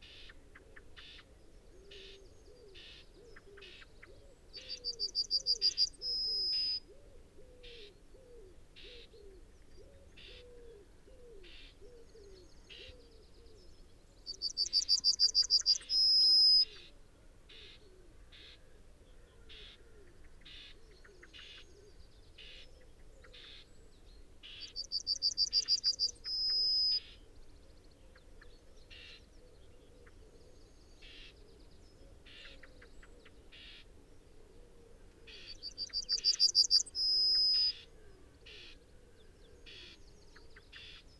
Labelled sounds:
Yellowhammer (Emberiza citrinella)
- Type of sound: song